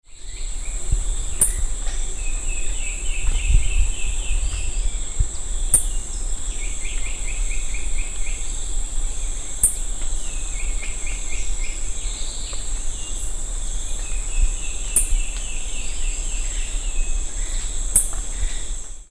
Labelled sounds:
Orange-billed Sparrow (Arremon aurantiirostris)
- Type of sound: call
- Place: Chikais, Amazonas, Peru
- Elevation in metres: 400
- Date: 2007-11-20 9:35